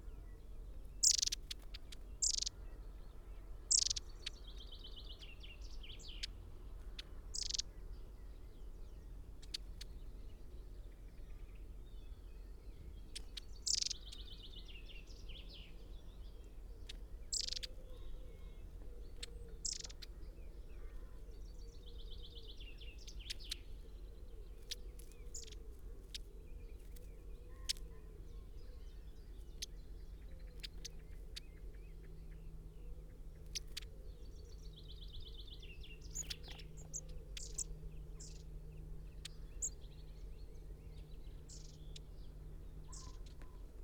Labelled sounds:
Long-tailed Tit (Aegithalos caudatus)
- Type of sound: call